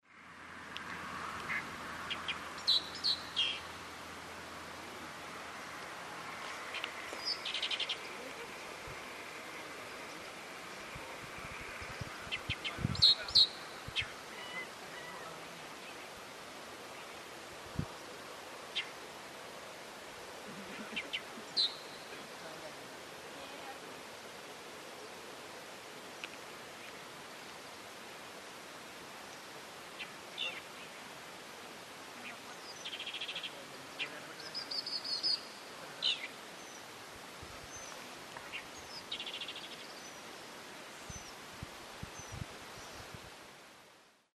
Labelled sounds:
Long-tailed Mockingbird (Mimus longicaudatus)
- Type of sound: call, song
- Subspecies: albogriseus
- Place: Zapotillo, Loja (5 km N of the town), Ecuador
- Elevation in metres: 300
- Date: 2015-07-14 08:00